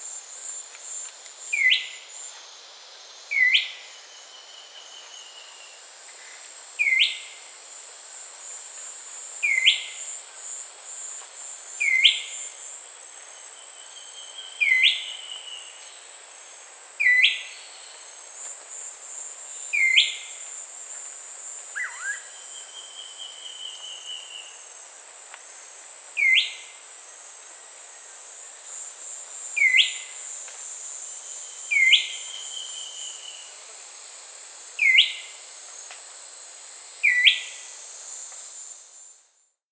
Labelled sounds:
Blue-backed Manakin (Chiroxiphia pareola)
- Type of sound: call
- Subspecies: napensis
- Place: Parque Nacional Yasuní, Orellana, Ecuador
- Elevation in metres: 240
- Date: 2019-07-02 13:00